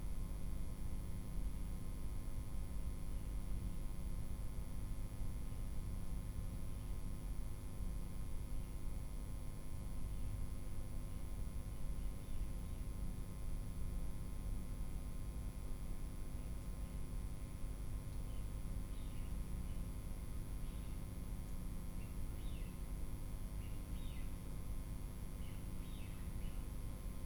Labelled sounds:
Eurasian Wigeon (Mareca penelope)
- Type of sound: nocturnal flight call
- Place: Dunkerque, Nord, Hauts-de-France, France
- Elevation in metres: 10
- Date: 2024-03-21 03:34